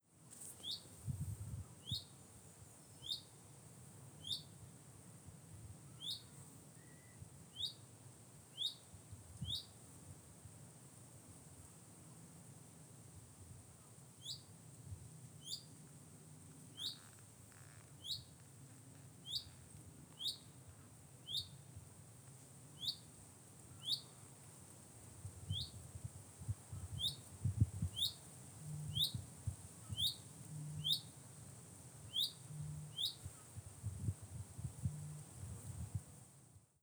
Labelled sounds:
Common Chaffinch (Fringilla coelebs)
- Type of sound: call
- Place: Broadland District (near Brundall), Norfolk, England, United Kingdom
- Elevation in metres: 16
- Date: 2024-04-13 14:28